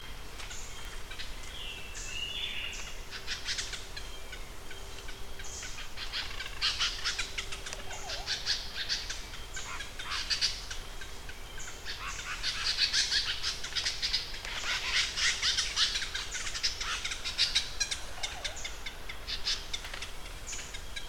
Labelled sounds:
Red-throated Ant Tanager (Habia fuscicauda)
- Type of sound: call
- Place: La Jungla, Los Tuxtlas, Vera Cruz, Mexico
- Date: 2003-04-05 17:30
- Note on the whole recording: ID certainty 100%. (Archiv. tape 161 side A track 11 seq. A)